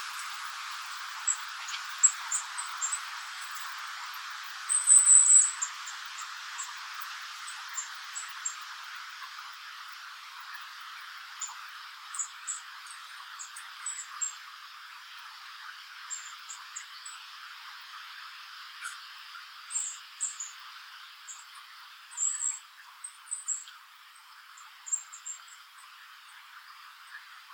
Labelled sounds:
Long-tailed Tit (Aegithalos caudatus)
- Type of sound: call